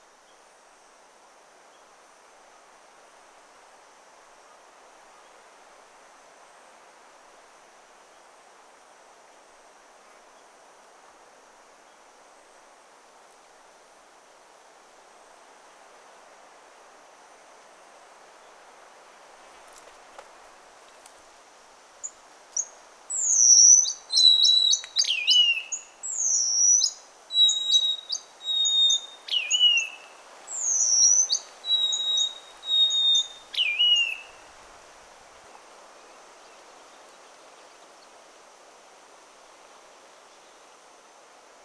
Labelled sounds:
Boulder Chat (Pinarornis plumosus)
- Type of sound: song